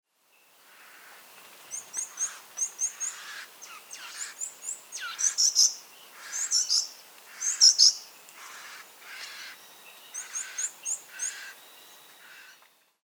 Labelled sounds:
Hooded Mountain Tanager (Buthraupis montana)
- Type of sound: begging call, call, agitated calls
- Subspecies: cucullata
- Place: Esmeraldas: Cayapachupa, Cordillera de Toisán, Cotacachi-Cayapas Ecological Reserve, Ecuador
- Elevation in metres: 3100